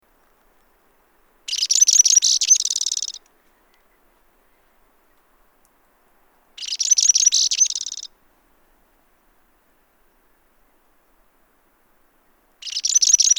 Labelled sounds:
Black-throated Flowerpiercer (Diglossa brunneiventris)
- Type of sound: song
- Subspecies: vuilleumieri
- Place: RNA El Colibrí del Sol, Páramo de Frontino, Antioquia, Colombia
- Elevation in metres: 3450
- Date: 2011-06-20 13:00